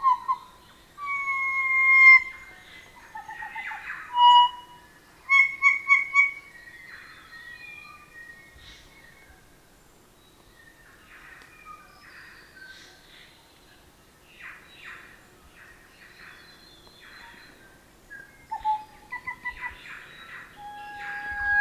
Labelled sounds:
North Island Kokako (Callaeas wilsoni)